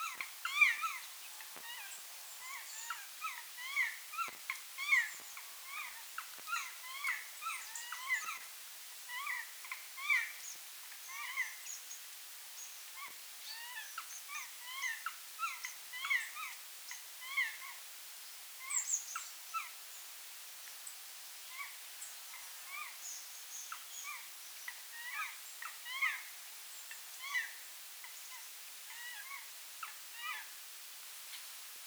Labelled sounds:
Black Woodpecker (Dryocopus martius)
- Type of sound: begging call